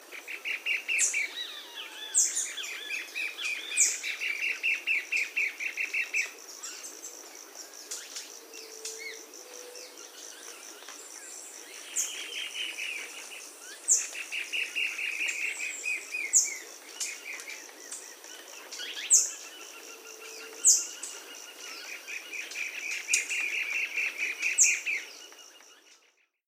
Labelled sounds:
Silvery-flanked Antwren (Myrmotherula luctuosa)
- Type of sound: song
- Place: Reserva Ecológica de Guapi Açu (REGUA), RJ, Brazil
- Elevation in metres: 30
- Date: 2015-11-07